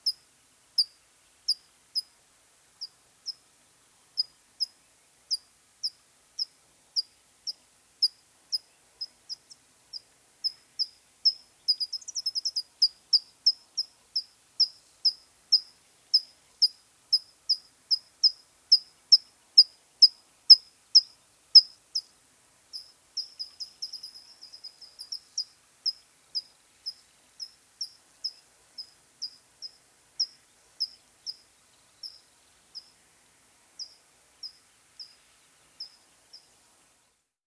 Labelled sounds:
California Towhee (Melozone crissalis)
- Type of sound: call